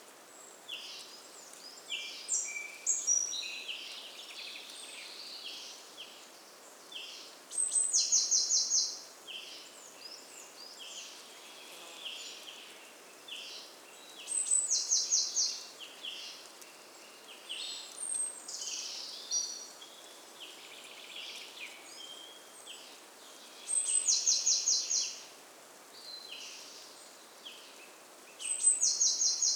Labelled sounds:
Eurasian Blue Tit (Cyanistes caeruleus)
- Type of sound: song